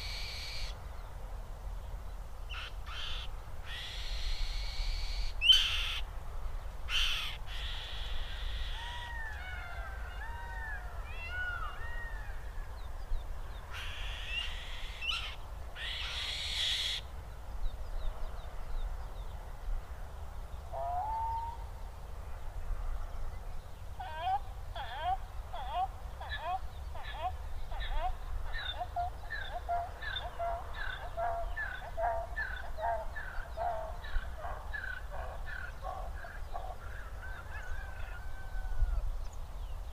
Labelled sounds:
Black-winged Kite (Elanus caeruleus)
- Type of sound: alarm call